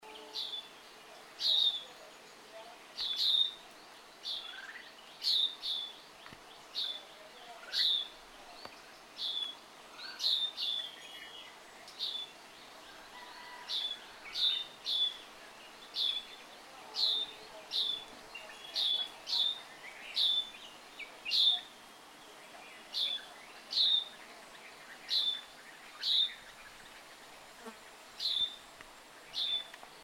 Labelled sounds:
Grey-headed Bulbul (Brachypodius priocephalus)
- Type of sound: call, song
- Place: Pale-Velsao, Goa, India
- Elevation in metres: 10
- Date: 2015-07-26 09:30
- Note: two birds communicating